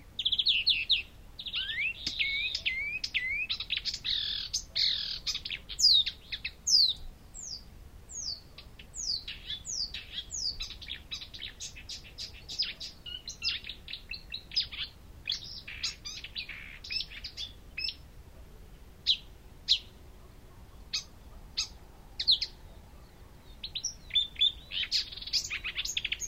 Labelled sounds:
Marsh Warbler (Acrocephalus palustris)
- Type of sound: song